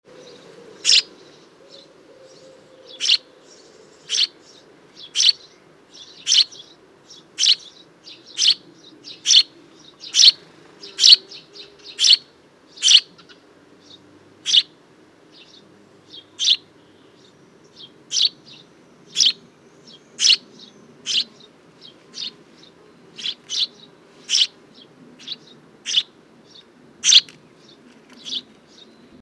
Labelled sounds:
Eurasian Tree Sparrow (Passer montanus)
- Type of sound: begging call
- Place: Källedalen, Fröstorp, Tibro, Västergötland, Sweden
- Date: 2012-07-08 20:58
- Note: Begging chicks at nest